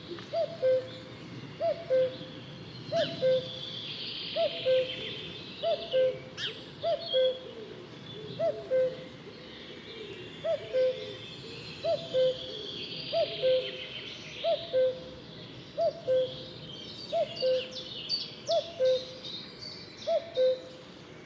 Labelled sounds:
Common Cuckoo (Cuculus canorus)
- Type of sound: song
- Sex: male
- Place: Arrondissement d’Ath (near Bernissart), Hainaut, Région Wallonne, Belgium
- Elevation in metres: 30
- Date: 2023-05-07 17:00